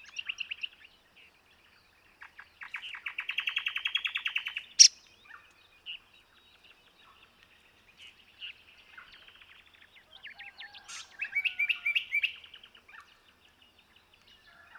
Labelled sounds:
New Caledonian Thicketbird (Cincloramphus mariae)
- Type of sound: call